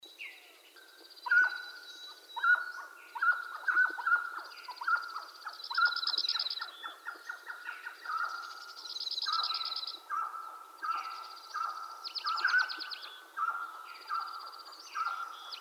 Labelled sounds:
Dark-eyed Junco (Junco hyemalis)
- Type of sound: song
- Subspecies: townsendi
- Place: La Corona Arriba, Sierra San Pedro Martir, Baja California, Mexico
- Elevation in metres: 2400
- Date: 2006-05-11